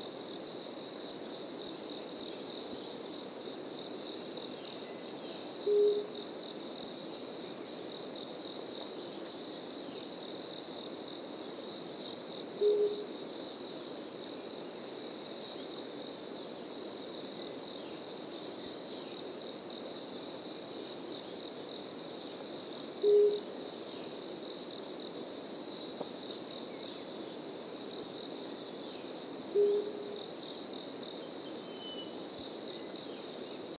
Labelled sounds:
Amethyst Brown Dove (Phapitreron amethystinus)
- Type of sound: song